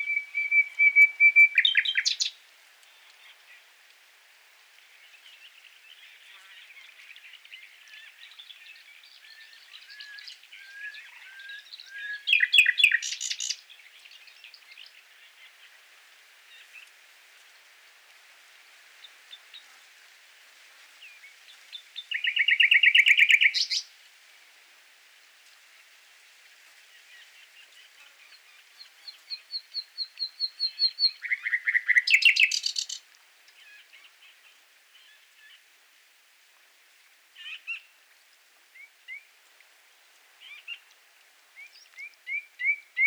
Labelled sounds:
Common Nightingale (Luscinia megarhynchos)
- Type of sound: song